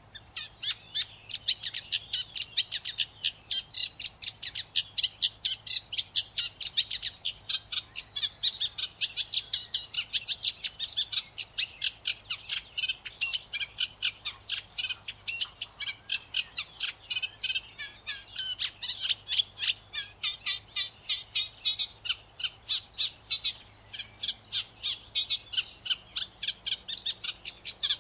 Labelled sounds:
Eurasian Reed Warbler (Acrocephalus scirpaceus)
- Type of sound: song